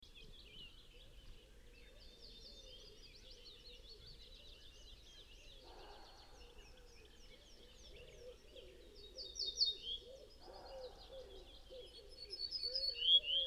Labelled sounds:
Ortolan Bunting (Emberiza hortulana)
- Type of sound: song
- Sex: male
- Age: adult
- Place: Kumlaborg, Balingsta, Uppsala län, Sweden
- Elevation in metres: 30
- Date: 2020-05-29 04:12